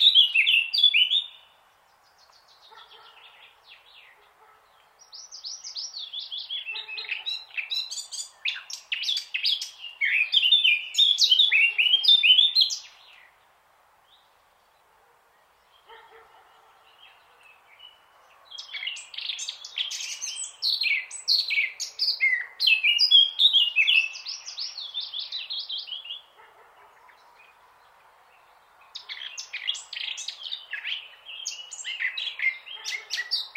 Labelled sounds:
Eurasian Blackcap (Sylvia atricapilla)
- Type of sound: song